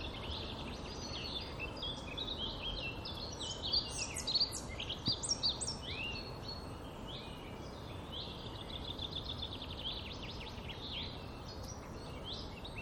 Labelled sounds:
European Pied Flycatcher (Ficedula hypoleuca)
- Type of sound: song